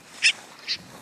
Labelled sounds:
Pin-tailed Snipe (Gallinago stenura)
- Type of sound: call
- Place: Buir Nuur Laguna #1, Mongolia
- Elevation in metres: 578
- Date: 2010-08-06 09:30